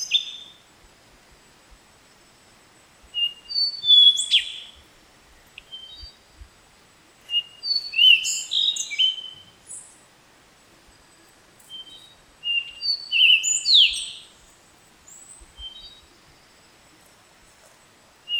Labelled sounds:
Rufous-brown Solitaire (Cichlopsis leucogenys)
- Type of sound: song